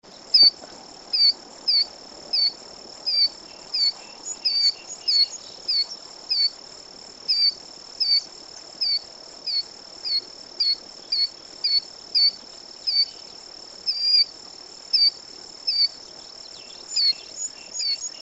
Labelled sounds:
Killdeer (Charadrius vociferus)
- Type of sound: call
- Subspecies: vociferus
- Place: Kingston Steam Plant, Roane co, Tennessee, United States
- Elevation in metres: 100
- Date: 2008-04-07